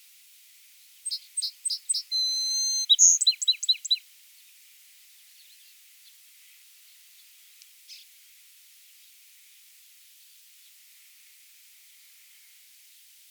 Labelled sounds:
Song Sparrow (Melospiza melodia)
- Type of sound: song